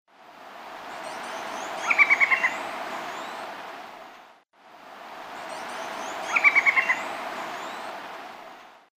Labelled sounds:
Golden-headed Quetzal (Pharomachrus auriceps)
- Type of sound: alarm call, short variant
- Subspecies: auriceps
- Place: Esmeraldas: El Cristal Alto, Río Pachamama valley, Ecuador
- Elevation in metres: 1250